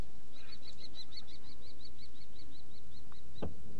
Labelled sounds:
Common Kestrel (Falco tinnunculus)
- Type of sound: flight call
- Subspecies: alexandri
- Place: Cancelo, Santa Cruz, Cape Verde
- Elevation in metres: 10
- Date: 2022-04-11 14:30